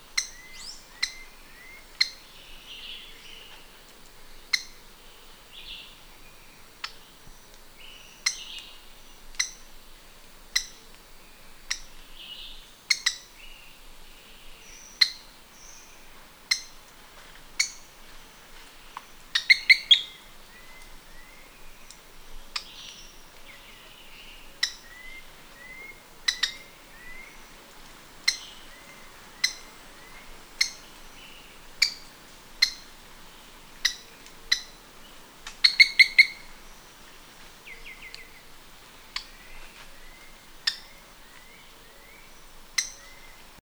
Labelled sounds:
Buff-breasted Tody-Tyrant (Hemitriccus mirandae)
- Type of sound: canto